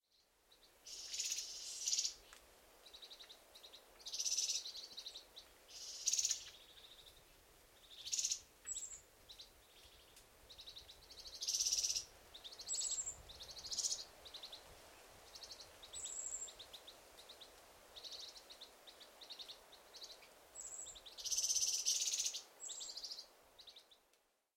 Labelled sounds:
Huet's Fulvetta (Alcippe hueti)
- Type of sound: call
- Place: Emei Feng summit, China
- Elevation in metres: 1500
- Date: 2017-12-23 10:30
- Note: Small flock, mixed in with Japanese Tit etc below summit. Calling in response to pishing. High pass filter applied